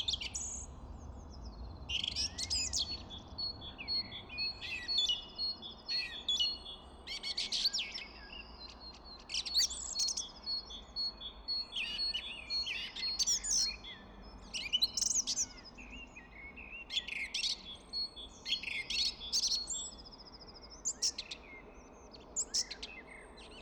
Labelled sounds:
Song Thrush (Turdus philomelos)
- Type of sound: song